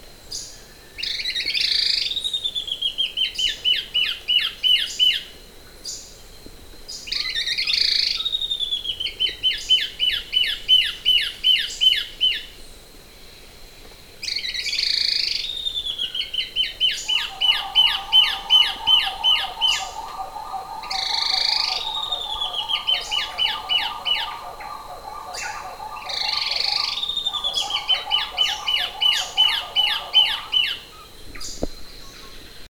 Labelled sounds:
Rufous-breasted Leaftosser (Sclerurus scansor)
- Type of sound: song